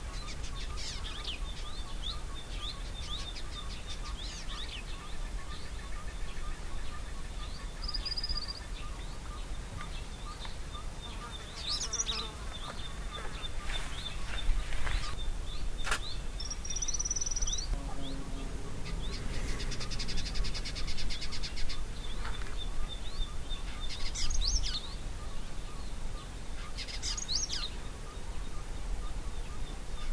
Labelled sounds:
Dusky Indigobird (Vidua funerea)
- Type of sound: song
- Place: Graaff-Reinet, Western District, Eastern Cape, South Africa
- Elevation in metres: 850
- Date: 2017-02-12 07:00